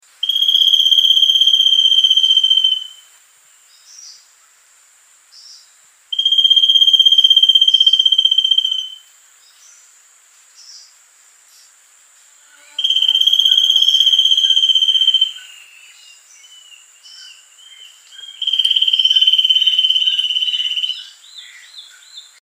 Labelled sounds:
Trilling Gnatwren (Ramphocaenus melanurus)
- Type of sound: song
- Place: Junglaven Lodge, Amazonas, Venezuela
- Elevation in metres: 120
- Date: 2009-03-10